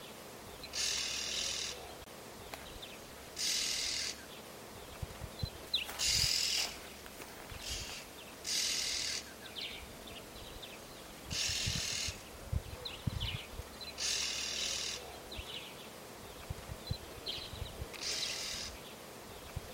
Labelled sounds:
Red-billed Oxpecker (Buphagus erythrorynchus)
- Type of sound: call
- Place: Cradock, Stormberg District, Eastern Cape, South Africa
- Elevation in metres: 1200
- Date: 2015-08-02 13:30
- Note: Single bird calling from the back on a Gemsbok in an Acacia Karoo thicket